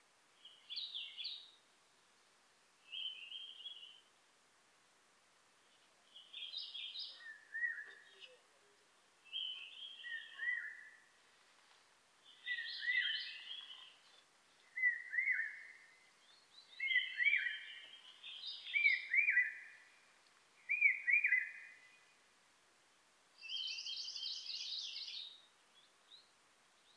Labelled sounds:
White-browed Bush Robin (Tarsiger indicus)
- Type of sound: song